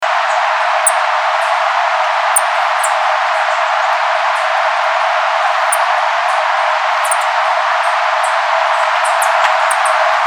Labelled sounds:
Buff-tailed Coronet (Boissonneaua flavescens)
- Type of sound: call
- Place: Guango Lodge, Napo province, Ecuador
- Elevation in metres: 2700
- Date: 2014-07-10 10:00